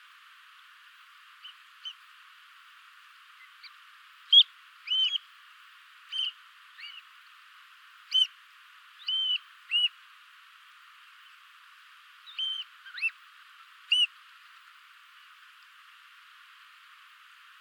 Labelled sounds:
Eurasian Oystercatcher (Haematopus ostralegus)
- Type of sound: call